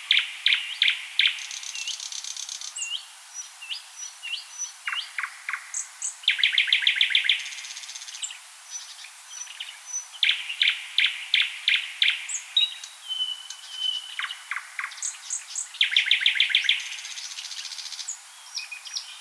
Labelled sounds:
Thrush Nightingale (Luscinia luscinia)
- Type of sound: song